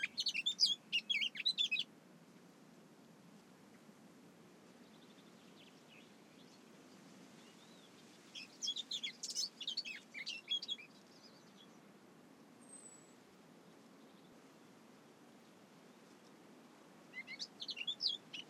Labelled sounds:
Eurasian Blackcap (Sylvia atricapilla)
- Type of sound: song